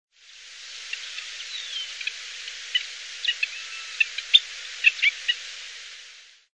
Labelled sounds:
Warbling Doradito (Pseudocolopteryx flaviventris)
- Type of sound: call
- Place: Saladillo-Estacion Sojo, Buenos Aires, Argentina
- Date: 2001-11-11